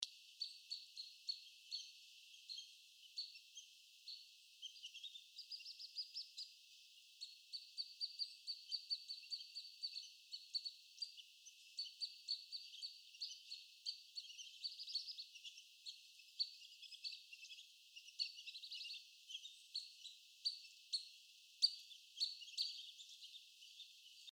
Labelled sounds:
Pygmy Nuthatch (Sitta pygmaea)
- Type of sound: call
- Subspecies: melanotis
- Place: Willcox, Graham County, Arizona, United States
- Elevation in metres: 2700
- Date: 2019-08-31 15:04